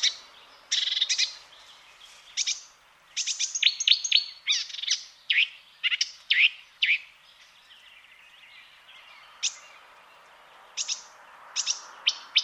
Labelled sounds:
Marsh Warbler (Acrocephalus palustris)
- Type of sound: song